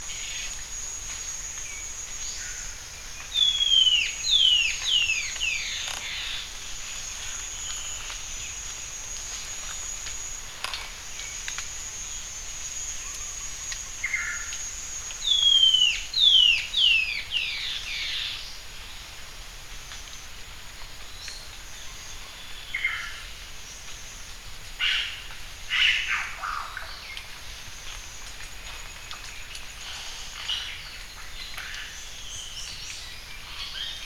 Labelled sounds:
Bare-eyed Antbird (Rhegmatorhina gymnops)
- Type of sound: song
- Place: Rio Cristalino Jungle Lodge, Mato Grosso, Brazil
- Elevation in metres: 200
- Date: 2005-07-21 11:15
- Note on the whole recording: ID certainty 100%. (Archiv. tape 372 side B track 7 seq. A)